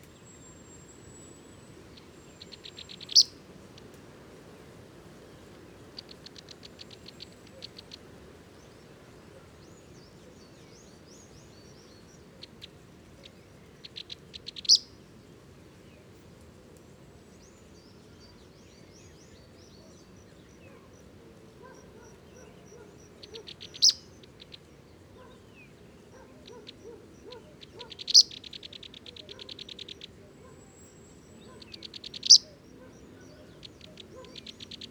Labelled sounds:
Mouse-colored Tyrannulet (Phaeomyias murina)